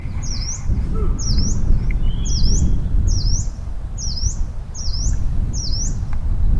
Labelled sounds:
Yellow-browed Warbler (Phylloscopus inornatus)
- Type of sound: call
- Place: Erdene, Tov, Mongolia
- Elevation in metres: 1700
- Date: 2016-06-10 08:00